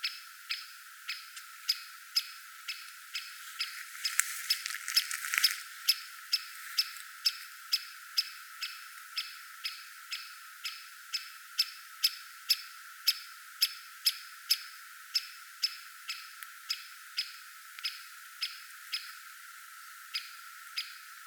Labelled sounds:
Great Spotted Woodpecker (Dendrocopos major)
- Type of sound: call